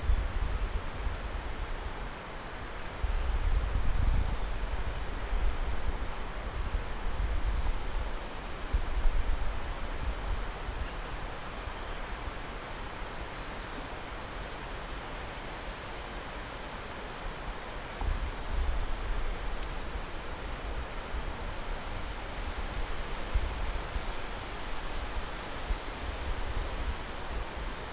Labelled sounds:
American Redstart (Setophaga ruticilla)
- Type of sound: song